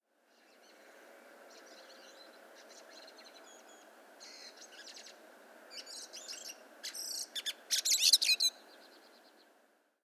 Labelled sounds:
Fieldfare (Turdus pilaris)
- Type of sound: flight call, song
- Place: Tychy Hetmańska (near Tychy), Tychy, śląskie, Poland
- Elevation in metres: 260
- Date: 2020-05-09 03:48